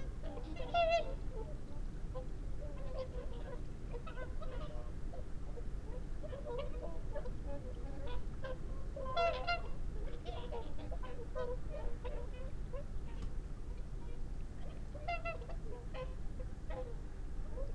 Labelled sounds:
Whooper Swan (Cygnus cygnus)